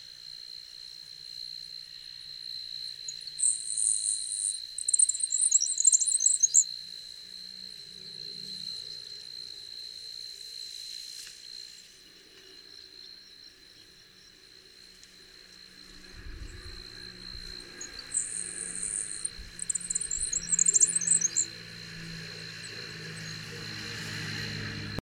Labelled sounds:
Grasshopper Sparrow (Ammodramus savannarum)
- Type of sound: song